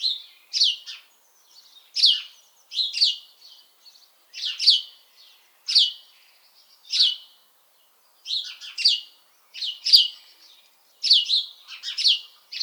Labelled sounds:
House Sparrow (Passer domesticus)
- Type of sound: song